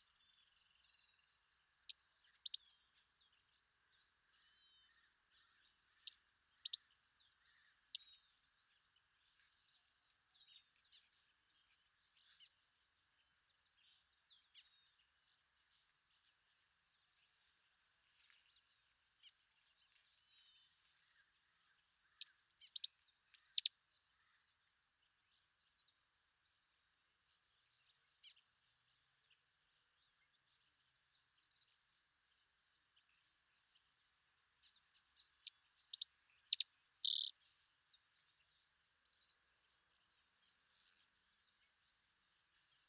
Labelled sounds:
Botteri's Sparrow (Peucaea botterii)